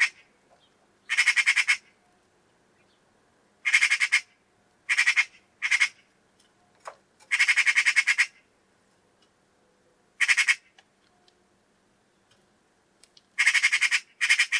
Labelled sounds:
Hooded Crow (Corvus cornix)
- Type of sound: call